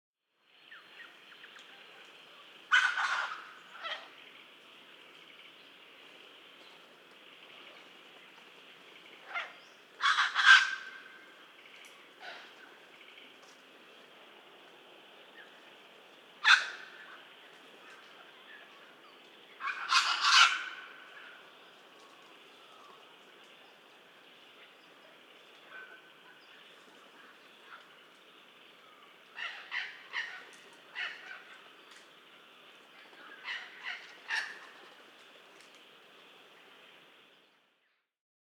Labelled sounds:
Red Wattlebird (Anthochaera carunculata)
- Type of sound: call
- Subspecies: carunculata
- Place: Bulli Tops, New South Wales, Australia
- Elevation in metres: 380
- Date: 2019-08-05 08:30